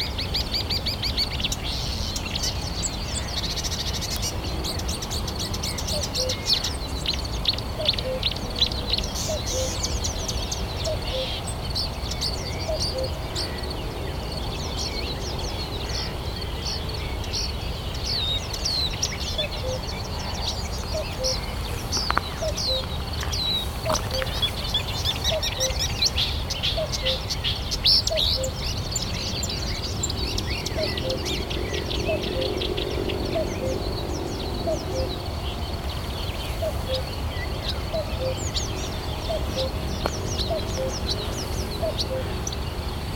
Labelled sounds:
Marsh Warbler (Acrocephalus palustris)
- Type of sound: song